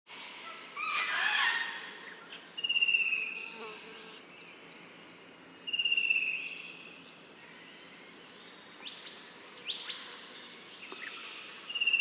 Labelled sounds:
Fan-tailed Cuckoo (Cacomantis flabelliformis)
- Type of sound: song
- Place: Sherbrooke Forest, Belgrave, Victoria, Australia
- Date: 2012-01-01 06:40